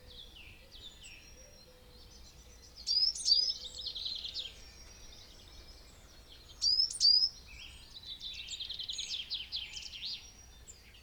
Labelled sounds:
Coal Tit (Periparus ater)
- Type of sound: call